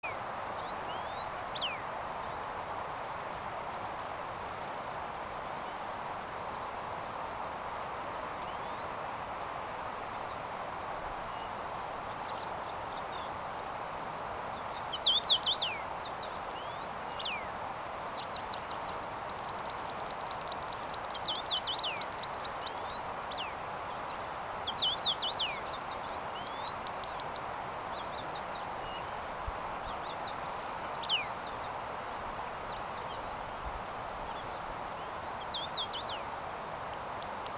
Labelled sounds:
Buff-bellied Pipit (Anthus rubescens)
- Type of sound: flight call, song
- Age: adult
- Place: Momskiy Natsional'nyy Ulus, Sakha Republic, Russian Federation
- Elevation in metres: 1200
- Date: 2021-06-28 07:00